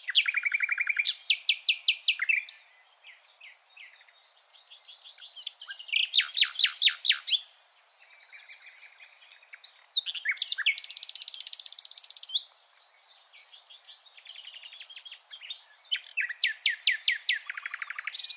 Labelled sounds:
Common Nightingale (Luscinia megarhynchos)
- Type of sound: song